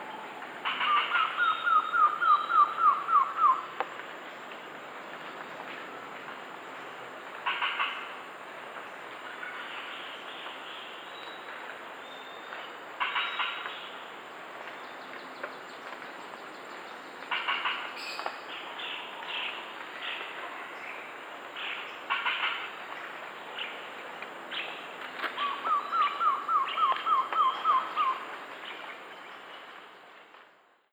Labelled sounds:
Diard's Trogon (Harpactes diardii)
- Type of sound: song